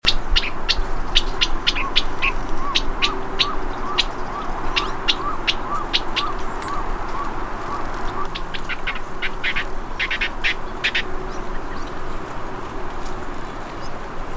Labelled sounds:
Bewick's Wren (Thryomanes bewickii)